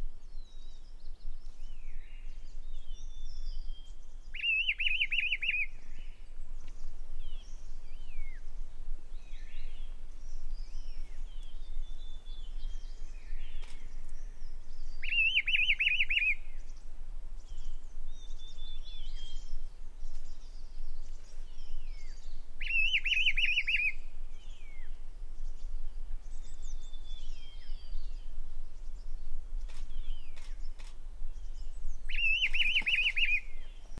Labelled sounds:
Bar-winged Wren-Babbler (Spelaeornis troglodytoides)
- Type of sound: song